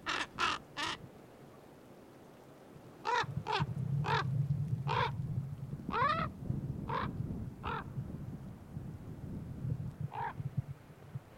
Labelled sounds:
Northern Raven (Corvus corax)
- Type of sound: call